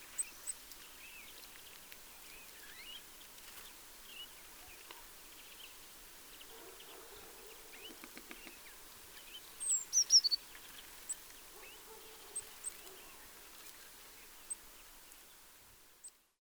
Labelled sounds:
Eurasian Blue Tit (Cyanistes caeruleus)
- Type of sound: song